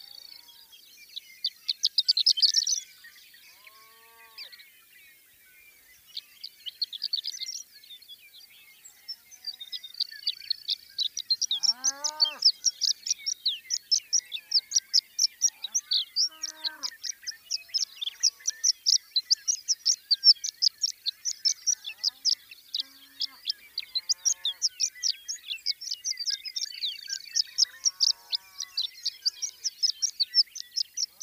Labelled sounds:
Horned Lark (Eremophila alpestris)
- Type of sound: song